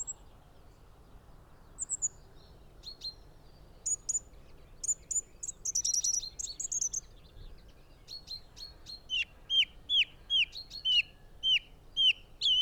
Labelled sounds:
Song Thrush (Turdus philomelos)
- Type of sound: song